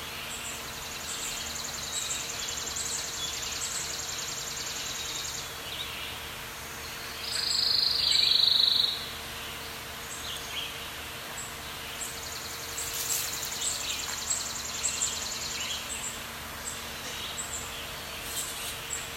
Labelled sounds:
Pine Warbler (Setophaga pinus)
- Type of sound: song